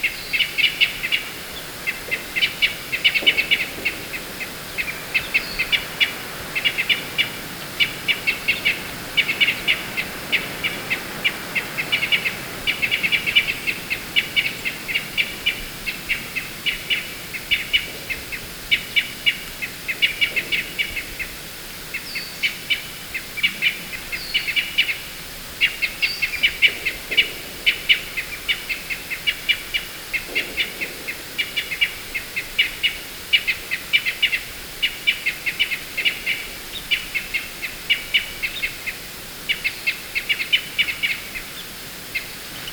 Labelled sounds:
Red Crossbill (Loxia curvirostra)